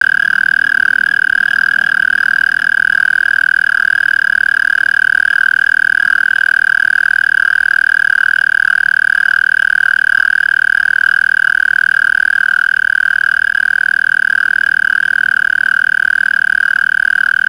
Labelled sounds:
European mole cricket (Gryllotalpa gryllotalpa)
- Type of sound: calling song
- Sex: male
- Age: adult
- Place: Polder Elsgeest, Netherlands
- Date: 1993-05-18 22:10
- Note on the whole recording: op 0,2m, 12,5°C